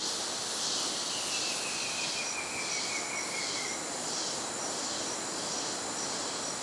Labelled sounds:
Cocoa Woodcreeper (Xiphorhynchus susurrans)
- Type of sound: song
- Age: adult
- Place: RN Canon del Rio Claro, Colombia
- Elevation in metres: 360
- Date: 2022-07-01 18:02